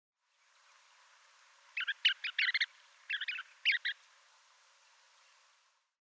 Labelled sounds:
Chestnut-collared Longspur (Calcarius ornatus)
- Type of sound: flight call
- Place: Twin Lakes Golf Course, Willcox, Arizona, United States
- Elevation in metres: 1300
- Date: 2013-03-12 17:32